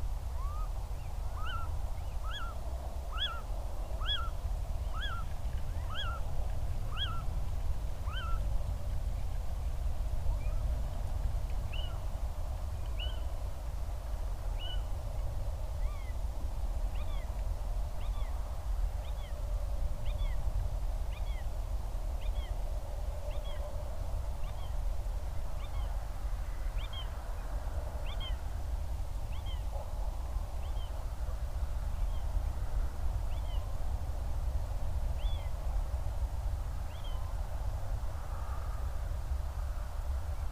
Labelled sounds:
Little Owl (Athene noctua)
- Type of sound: call